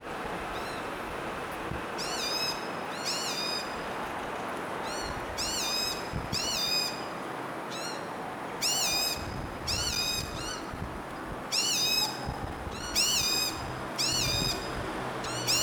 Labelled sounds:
Black Bulbul (Hypsipetes leucocephalus)
- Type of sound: alarm call
- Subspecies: nigerrimus
- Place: Xindian District (near Taipei), New Taipei City, Taiwan
- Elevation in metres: 10
- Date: 2021-06-26 17:29